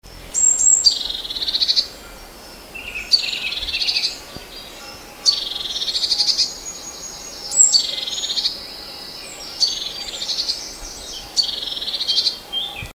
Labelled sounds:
Eurasian Blue Tit (Cyanistes caeruleus)
- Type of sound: alarm call
- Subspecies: caeruleus
- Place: Domaine du Rey, Lignairolles, France
- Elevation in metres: 300
- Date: 2011-05-13